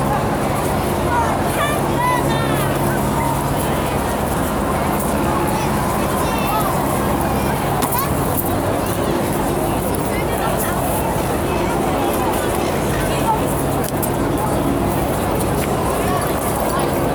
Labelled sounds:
Silver Gull (Chroicocephalus novaehollandiae)
- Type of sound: call